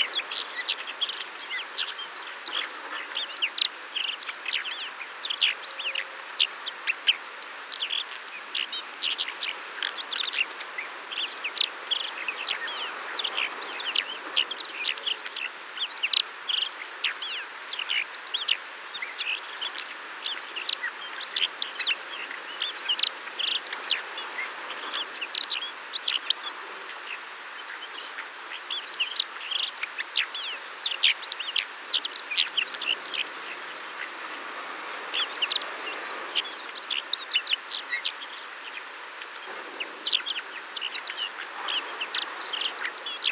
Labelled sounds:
Alpine Accentor (Prunella collaris)